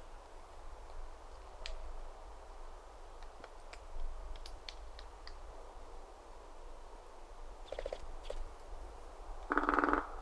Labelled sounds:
Great Spotted Woodpecker (Dendrocopos major)